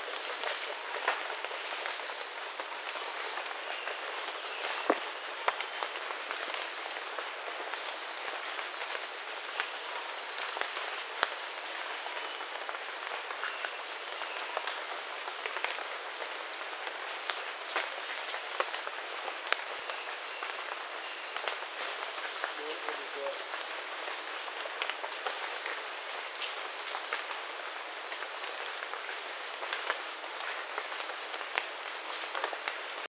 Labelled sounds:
Black-headed Tody-Flycatcher (Todirostrum nigriceps)
- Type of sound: song